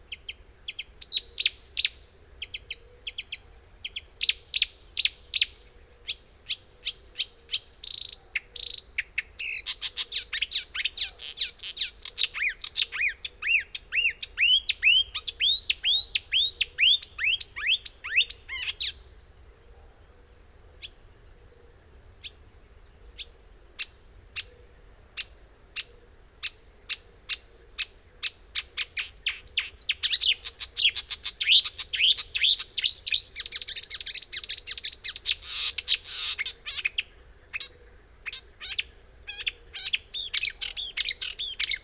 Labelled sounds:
Marsh Warbler (Acrocephalus palustris)
- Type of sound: song